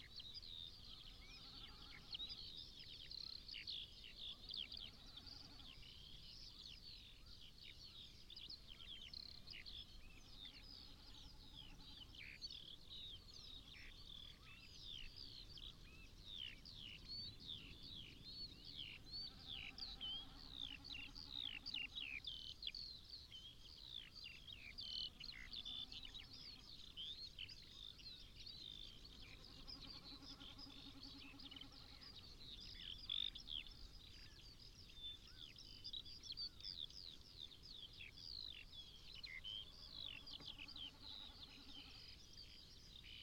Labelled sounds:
Common Snipe (Gallinago gallinago)